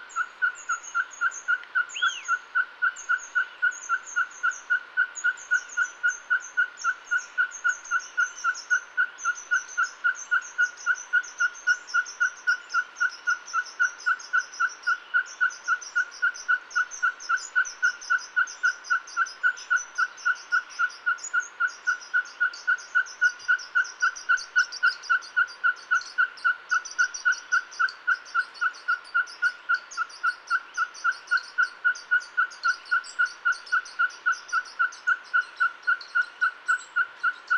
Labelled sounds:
Austral Pygmy Owl (Glaucidium nana)
- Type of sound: song